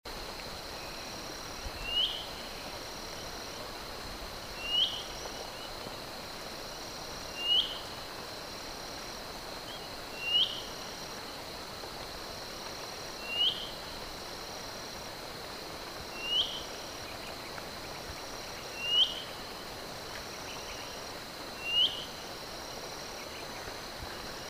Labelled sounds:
Black-headed Whistler (Pachycephala monacha)
- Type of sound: call
- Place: Papua New Guinea Kama Village (Anji Valley) nr Mt Hagen Enga province, Papua New Guinea
- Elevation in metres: 1500
- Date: 2009-08-07 08:00